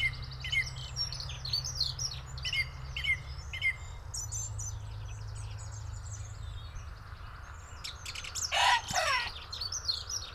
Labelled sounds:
Song Thrush (Turdus philomelos)
- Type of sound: song